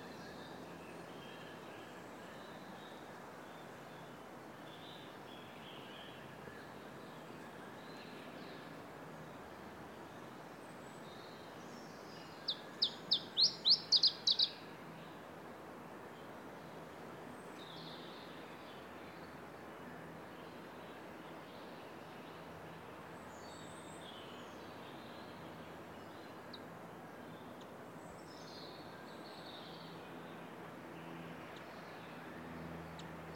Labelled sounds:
Iberian Chiffchaff (Phylloscopus ibericus)
- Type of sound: song